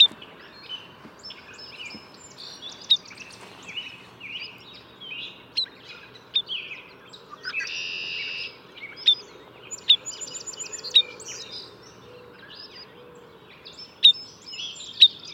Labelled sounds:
Spotted Sandpiper (Actitis macularius)
- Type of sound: call
- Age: adult
- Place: Lancy Brook Wetlands Brookline / Mason, Hillsborough County, New Hampshire, United States
- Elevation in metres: 110
- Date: 2021-06-24 07:00